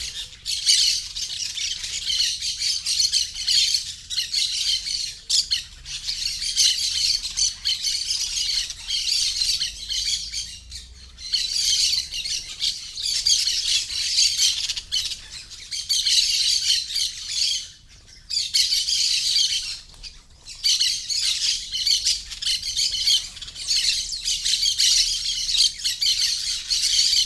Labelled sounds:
Yellow-chevroned Parakeet (Brotogeris chiriri)
- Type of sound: song